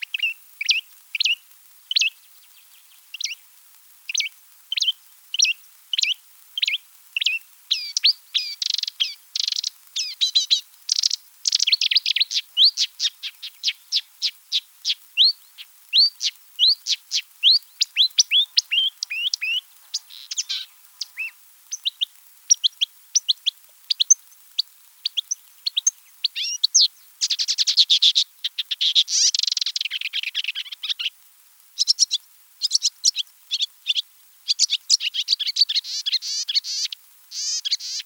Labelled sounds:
Marsh Warbler (Acrocephalus palustris)
- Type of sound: song